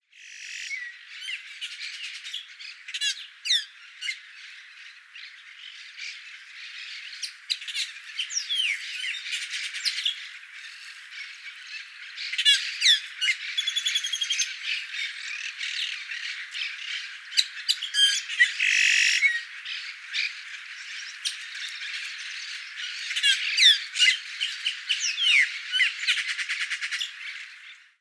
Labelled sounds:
Austral Blackbird (Curaeus curaeus)
- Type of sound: call
- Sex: male
- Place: Parque Padre Hurtado, Chile
- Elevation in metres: 700
- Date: 2019-08-13 11:30
- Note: The flock was perched over different trees